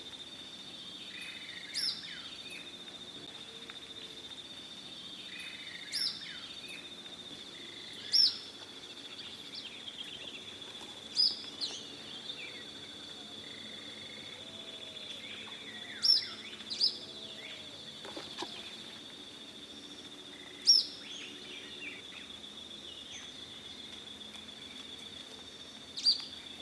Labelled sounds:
Grey Elaenia (Myiopagis caniceps)
- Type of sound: call